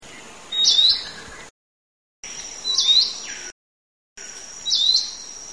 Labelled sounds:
Forest Elaenia (Myiopagis gaimardii)
- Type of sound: call
- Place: Bolivia Antofagasta, Riberalta, Beni, Bolivia
- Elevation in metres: 135
- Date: 1995-06-16 9:15